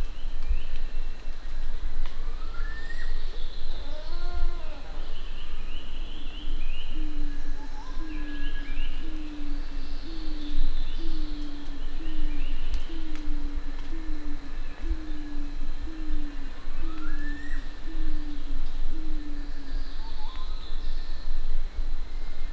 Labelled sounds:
Afep Pigeon (Columba unicincta)
- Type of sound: song